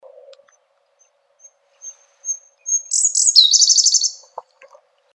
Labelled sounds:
Indian Blue Robin (Larvivora brunnea)
- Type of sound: song
- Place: Lama Monastery, nr Wolong, Sichuan, China
- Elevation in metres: 2200
- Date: 2023-05-02 11:00